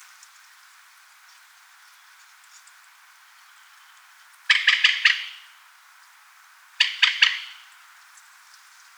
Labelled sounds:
Common Moorhen (Gallinula chloropus)
- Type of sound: flight call, nocturnal flight call
- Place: Brabrand, Aarhus Municipality, Central Denmark Region, Denmark
- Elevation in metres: 50
- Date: 2024-03-17 23:33
- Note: Spectral De-Noise in RX - normalized -1 dB